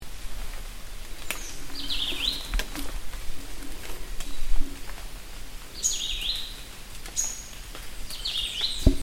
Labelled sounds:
Rufous-naped Greenlet (Pachysylvia semibrunnea)
- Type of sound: song
- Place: Sabanalarga, Antioquia, Colombia
- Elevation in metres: 1000
- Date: 2017-06-15 09:30
- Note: Same individual as XC404824